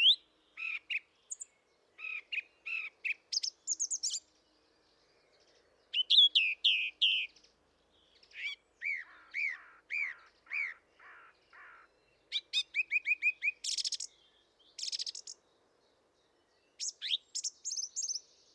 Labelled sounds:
Song Thrush (Turdus philomelos)